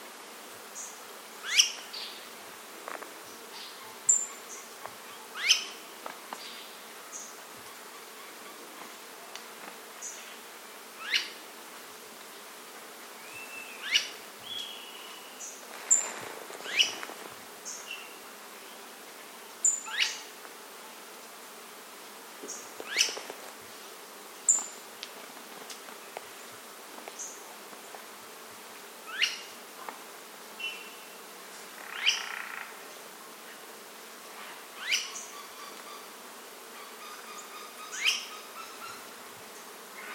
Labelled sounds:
Nutting's Flycatcher (Myiarchus nuttingi)
- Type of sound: call
- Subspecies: inquietus
- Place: Cañón Cieneguilla, Alamos, Sonora, Mexico
- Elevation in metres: 550
- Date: 2014-12-16 09:00
- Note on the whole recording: Unusual strained, rough variation of the common "weeek" call. Another individual calls toward the end with the typical clear, rising "wheeep". Birds settling down after broadcast of Ferruginous Pygmy-Owl calls brought in a large mixed flock